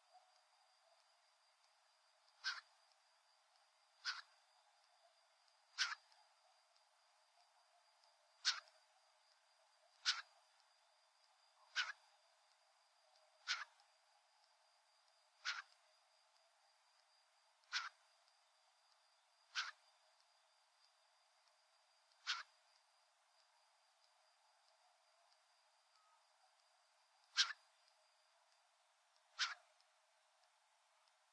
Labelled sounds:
Eurasian Scops Owl (Otus scops)
- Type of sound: begging call